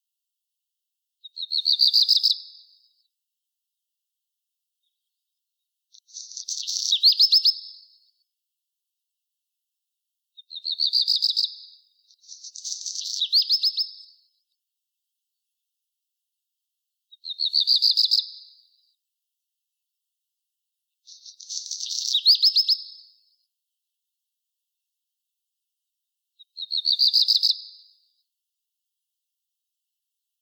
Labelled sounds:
Black Redstart (Phoenicurus ochruros)
- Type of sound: song